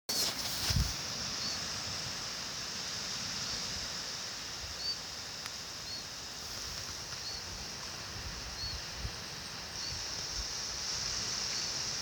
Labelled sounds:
Common Chiffchaff (Phylloscopus collybita)
- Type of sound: call
- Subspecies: tristis
- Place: Borgholm, Kalmar län, Sweden
- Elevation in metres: 2
- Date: 2020-11-03 07:30